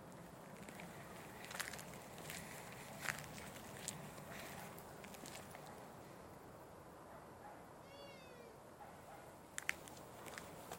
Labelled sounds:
Long-eared Owl (Asio otus)
- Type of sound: call